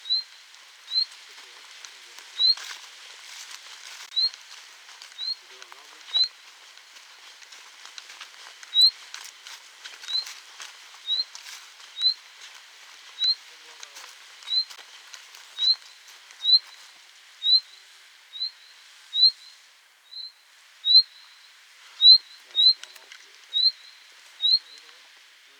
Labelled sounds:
Common Redstart (Phoenicurus phoenicurus)
- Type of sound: call, intermediate call
- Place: Rogliano, Haute-Corse, Corse, France
- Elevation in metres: 0
- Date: 2019-04-16 07:00